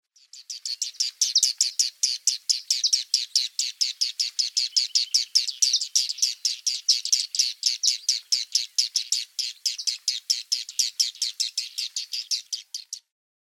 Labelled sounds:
Short-billed Canastero (Asthenes baeri)
- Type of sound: call
- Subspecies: baeri
- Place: Estancia El Potrero, Gualeguaychu, Entre Rios, Argentina